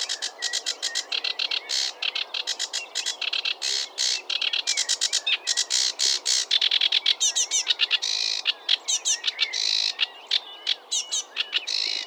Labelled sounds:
Sedge Warbler (Acrocephalus schoenobaenus)
- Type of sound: song